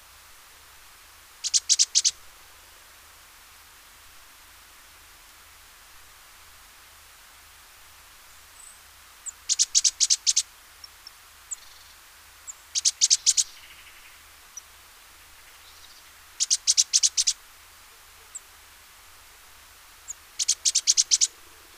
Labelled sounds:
Great Tit (Parus major)